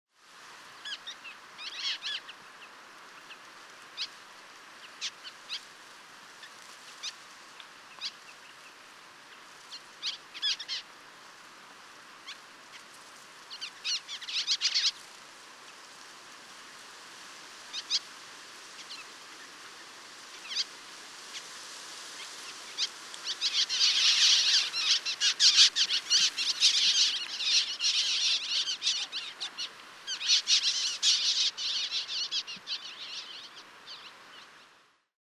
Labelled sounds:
Fawn-breasted Waxbill (Estrilda paludicola)
- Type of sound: call
- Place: Mutinondo Wilderness area, Northern Province, Zambia
- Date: 2016-09-12 16:30
- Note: First perched, then in flight